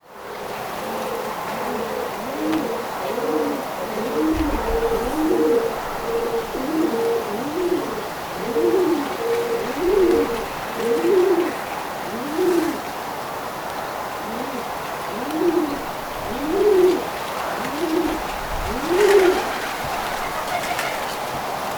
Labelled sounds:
Rock Dove (Columba livia)
- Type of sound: song
- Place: Marjal dels Moros (Sagunt), Valencia, Comunidad Valenciana, Spain
- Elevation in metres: 0
- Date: 2020-06-09 06:29
- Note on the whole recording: Grabación realizada al amanecer en un entorno de rastrojeras con árboles diseminados, al lado de una pequeña balsa de agua con carrizos y Tamarix